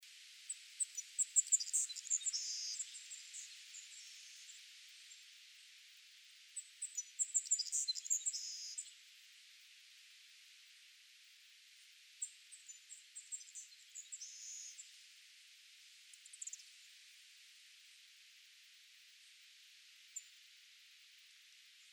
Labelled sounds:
Savannah Sparrow (Passerculus sandwichensis)
- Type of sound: song
- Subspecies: sanctorum
- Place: Isla San Benito Oeste, Baja California, Mexico
- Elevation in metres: 10
- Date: 2019-02-09 10:50
- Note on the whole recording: from the same 8-10 birds (which includes some fledged young) that seem to have no fixed territories, and move all over the place